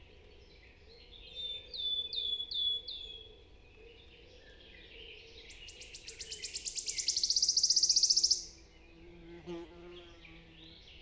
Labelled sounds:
Wood Warbler (Phylloscopus sibilatrix)
- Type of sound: song
- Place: Veckholms skjutfält, Uppland, Sweden
- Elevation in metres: 40
- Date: 2023-06-10 08:09